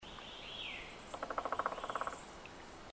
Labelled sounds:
White-backed Woodpecker (Dendrocopos leucotos)
- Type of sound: drumming
- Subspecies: insularis
- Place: Blue Gate Trail, Taiwan
- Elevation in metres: 2000
- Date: 2009-04-19 11:00